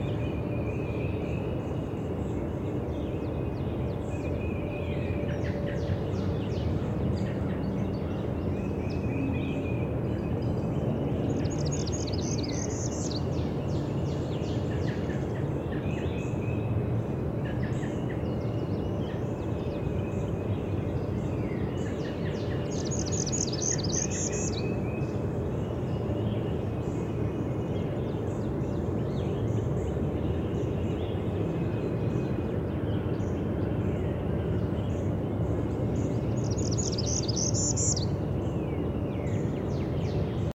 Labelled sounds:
Northern Parula (Setophaga americana)
- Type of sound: song